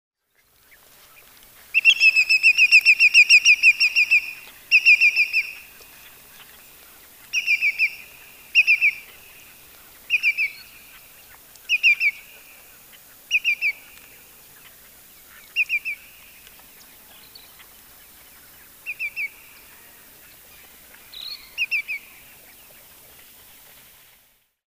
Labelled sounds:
Greater Yellowlegs (Tringa melanoleuca)
- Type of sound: flight call
- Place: River Lakes Conservation Area near Viera, Brevard Co, Florida, United States
- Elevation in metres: 0
- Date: 2018-12-18 09:48